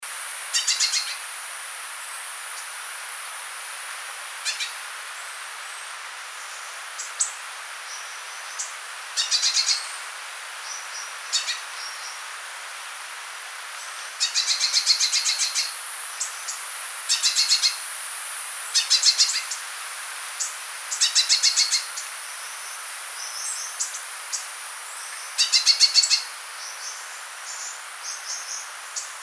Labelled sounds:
Orange-tufted Spiderhunter (Arachnothera flammifera)
- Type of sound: song
- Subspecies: flammifera
- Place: Taft-Paranas Rd loop, Eastern Samar, Eastern Visayas, Philippines
- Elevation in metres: 130
- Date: 2020-02-22 12:34
- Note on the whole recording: [thanks to Rob Hutchinson for confirming the ID: the bird was seen here but not actually seen vocalizing)